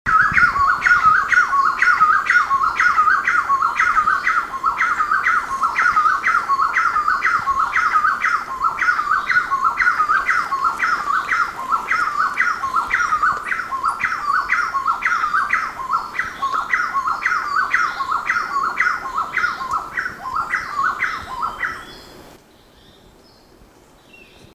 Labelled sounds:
Chestnut Wood Quail (Odontophorus hyperythrus)
- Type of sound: song
- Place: The Otun-Quimbaya Sanctuary, Colombia
- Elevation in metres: 1400
- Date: 2011-11-11